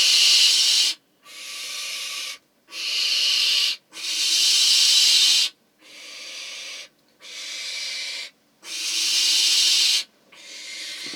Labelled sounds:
Western Barn Owl (Tyto alba)
- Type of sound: begging call